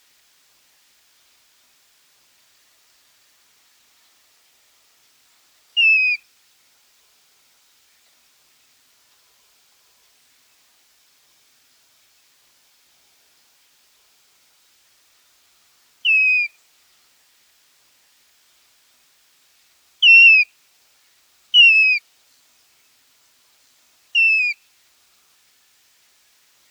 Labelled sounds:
Say's Phoebe (Sayornis saya)
- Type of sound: call